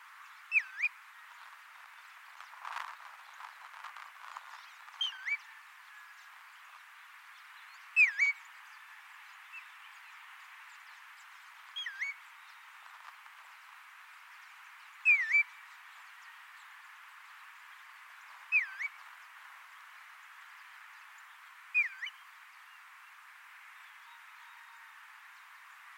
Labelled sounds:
Bristle-thighed Curlew (Numenius tahitiensis)
- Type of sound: call
- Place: Kahuku, Honolulu County, Hawaii, United States
- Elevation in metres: 0
- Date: 2014-12-27 08:00